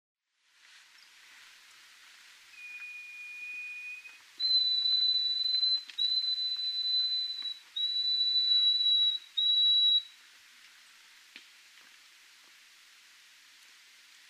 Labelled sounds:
Paramo Seedeater (Catamenia homochroa)